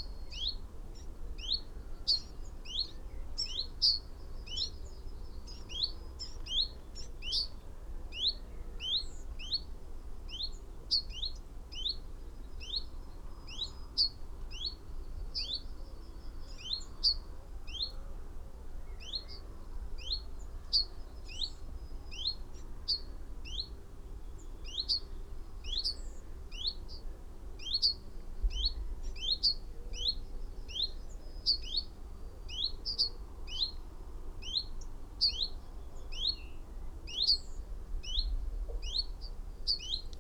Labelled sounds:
Common Chiffchaff (Phylloscopus collybita)